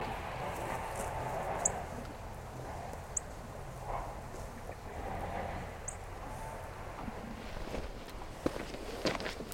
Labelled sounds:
Little Bunting (Emberiza pusilla)
- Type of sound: call
- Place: Gotland, Gotlands län, Sweden
- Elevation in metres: 10
- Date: 2021-10-30 16:30